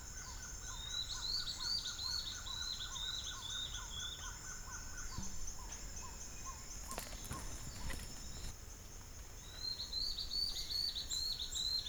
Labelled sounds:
Spotted Antbird (Hylophylax naevioides)
- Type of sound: song